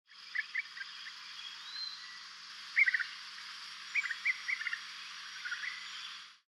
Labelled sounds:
Yellow-vented Bulbul (Pycnonotus goiavier)
- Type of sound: call
- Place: Japanese garden. Bukit Tinggi, Pahang, Malaysia
- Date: 2014-06-07 09:45